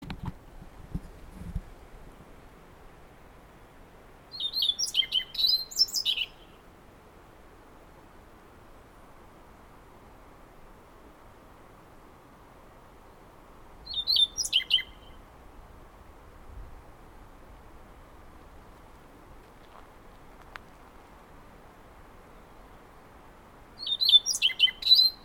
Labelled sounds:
Siberian Rubythroat (Calliope calliope)
- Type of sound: song
- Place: Selo Gornoye, ostrov Iturup, Sachalinskaya oblast'., Russian Federation
- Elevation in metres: 70
- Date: 2017-05-14 03:00